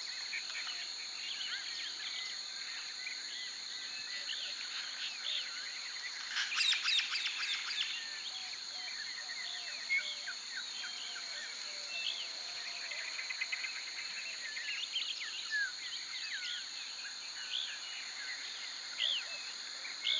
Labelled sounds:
Audubon's Oriole (Icterus graduacauda)